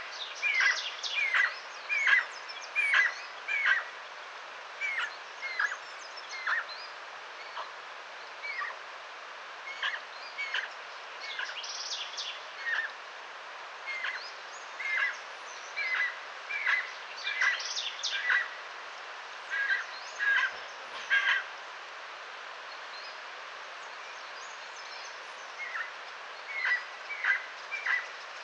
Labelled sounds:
Red-faced Guan (Penelope dabbenei)
- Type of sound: call